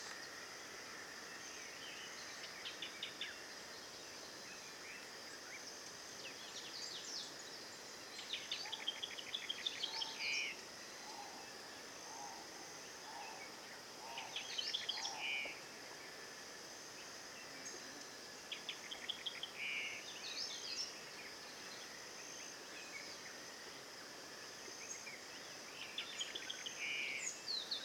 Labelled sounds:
African Yellow Warbler (Iduna natalensis)
- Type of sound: song
- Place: Dzalamyama - s of lodge nr dambo, Central Region, Malawi
- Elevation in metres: 1200
- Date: 2019-11-09 08:00
- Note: The warbler calls five times in the recording, just the first part of the song ('tip-tip-tip-tip-tip') at c 0:02, then the full song ending in a down-slurred note at about 0:07, 0:13, 0:18 and 0:25. Habitat: rank grassland and open Syzigium woodland in a dambo amongst miombo woodland